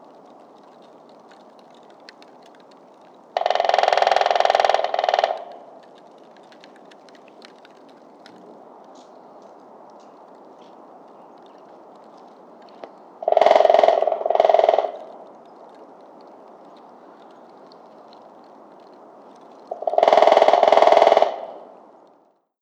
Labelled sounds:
Grey-headed Woodpecker (Picus canus)
- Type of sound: drumming